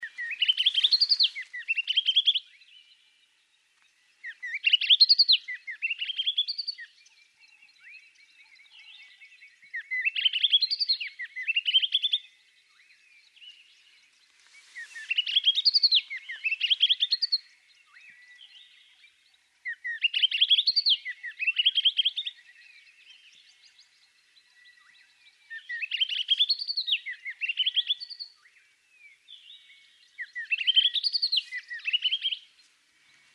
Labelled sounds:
White-browed Scrub Robin (Cercotrichas leucophrys)